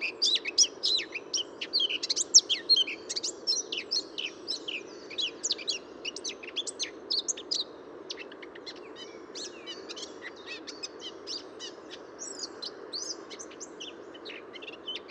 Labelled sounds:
Eurasian Blackcap (Sylvia atricapilla)
- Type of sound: song